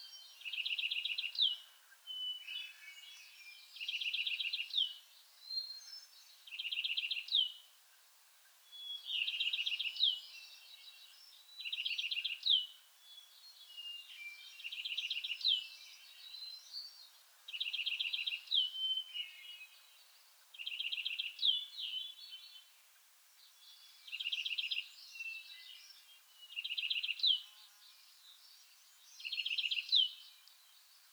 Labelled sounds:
Olive Warbler (Peucedramus taeniatus)
- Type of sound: dawn song